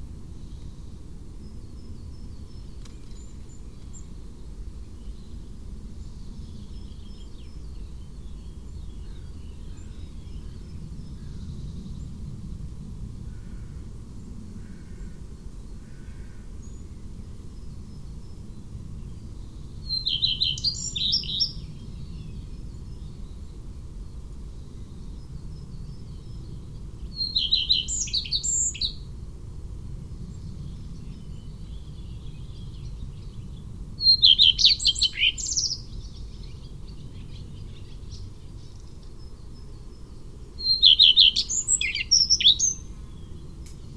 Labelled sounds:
Common Redstart (Phoenicurus phoenicurus)